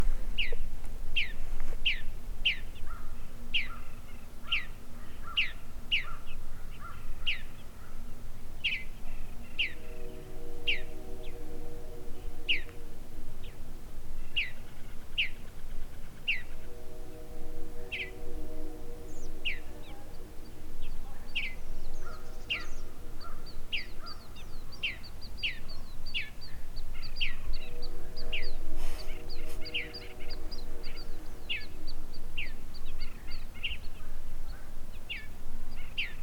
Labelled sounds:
Western Bluebird (Sialia mexicana)
- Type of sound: song
- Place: Walker Ranch, Boulder County, Colorado, United States
- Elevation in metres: 2200
- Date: 2013-03-30 07:48